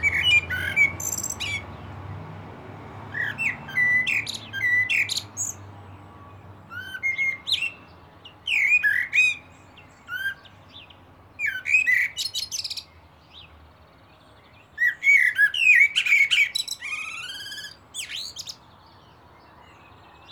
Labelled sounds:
Common Blackbird (Turdus merula)
- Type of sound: song